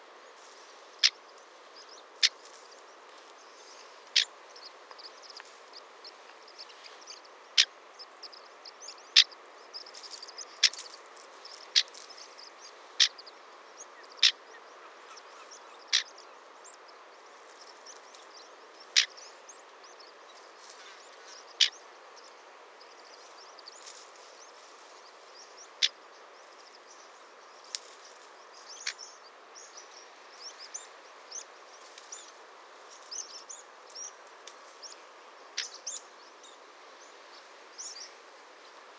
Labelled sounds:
Eurasian Reed Warbler (Acrocephalus scirpaceus)
- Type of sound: call, raspy "trrt"
- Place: Île-de-Sein, Finistère, Bretagne, France
- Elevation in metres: 0
- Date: 2020-09-06 08:00